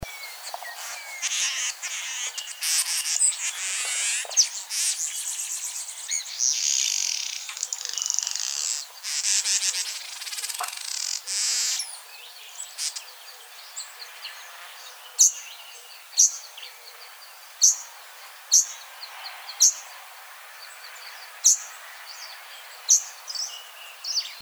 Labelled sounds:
Vitelline Masked Weaver (Ploceus vitellinus)
- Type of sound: call
- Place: Karatu, Manyara, Tanzania
- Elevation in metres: 1500
- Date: 2011-11-13 06:43
- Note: Male singing from a tree 4 meters from the ground in a garden, with fields and pastures around